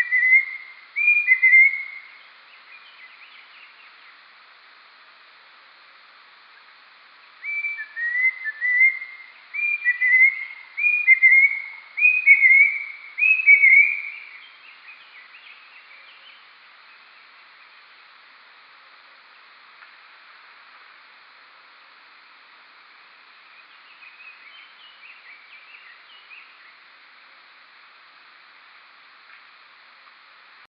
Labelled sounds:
Rusty-breasted Cuckoo (Cacomantis sepulcralis)
- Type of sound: song